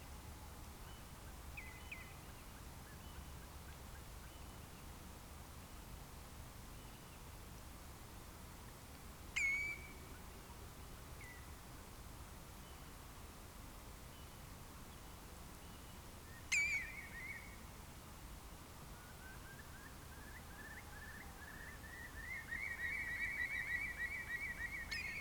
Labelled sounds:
Common Redshank (Tringa totanus)
- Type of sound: call